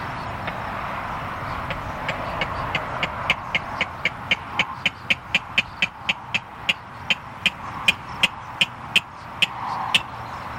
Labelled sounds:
King Rail (Rallus elegans)
- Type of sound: call
- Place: Glacier Ridge Metro Park--Honda Wetlands, United States
- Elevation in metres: 275
- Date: 2011-06-03